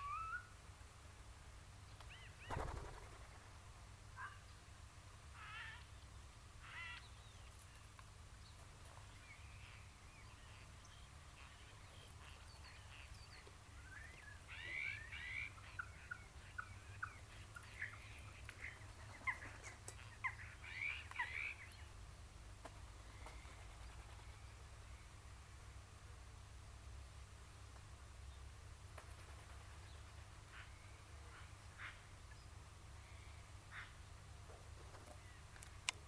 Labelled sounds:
Iberian Magpie (Cyanopica cooki)